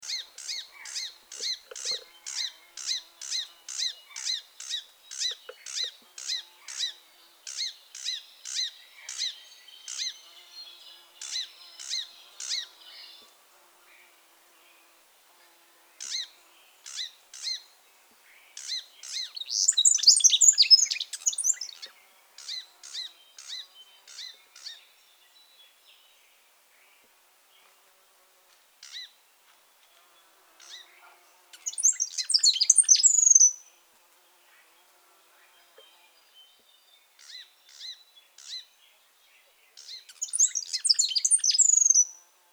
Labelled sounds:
Rufous-browed Wren (Troglodytes rufociliatus)
- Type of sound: call, song
- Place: west of San Cristóbal de las Casas, Chiapas, Mexico
- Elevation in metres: 2600
- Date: 2015-03-18 18:04